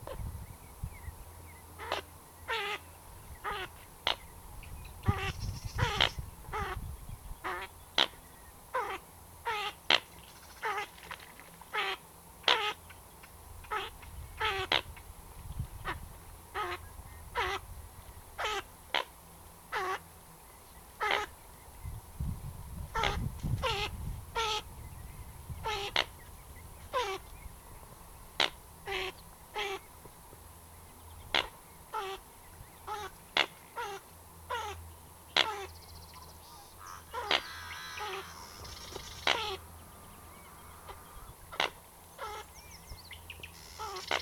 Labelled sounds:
Cinnamon Teal (Spatula cyanoptera)